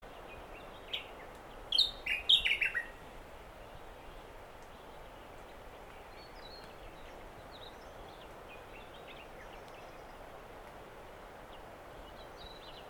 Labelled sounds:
Sakhalin Grasshopper Warbler (Helopsaltes amnicola)
- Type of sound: song
- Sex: male
- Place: selo Gornoye, ostrov Iturup, Sakhalinskaya oblast', Russian Federation
- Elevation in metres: 70
- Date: 2017-06-18 03:30